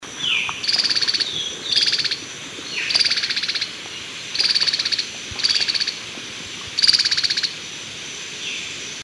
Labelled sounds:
Spot-winged Antbird (Myrmelastes leucostigma)
- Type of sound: call
- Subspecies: subplumbeus
- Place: Orellana: Añangu, s-bank Río Napo, Ecuador
- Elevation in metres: 220
- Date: 1992-09-10 09:40